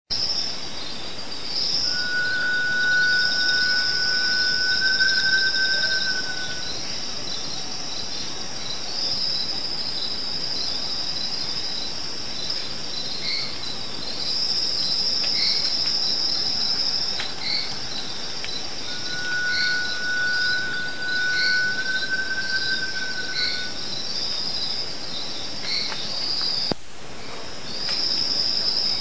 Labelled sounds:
Brazilian Tinamou (Crypturellus strigulosus)
- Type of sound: song
- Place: Tucuruí dam, left margin of the lake, state of Pará, Brazil
- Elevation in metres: 50
- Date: 2005-12-20 07:00
- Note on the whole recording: undergrowth in a land forest. Interval between sequences is approx. 1 minute